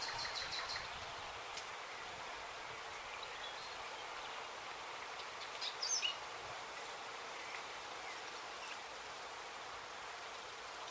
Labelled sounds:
Western Olivaceous Warbler (Iduna opaca)
- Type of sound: song
- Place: parque de las corchuelas, dos hermanas, sevilla, andalucía, Spain
- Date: 2015-05-04